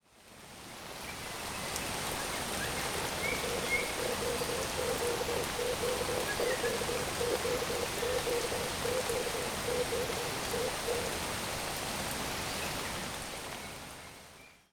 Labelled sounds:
Red Collared Dove (Streptopelia tranquebarica)
- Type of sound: song
- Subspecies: humilis
- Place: Haiwan Forest Park, Fengxian, Shanghai, China
- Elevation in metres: 0
- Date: 2023-06-17 08:24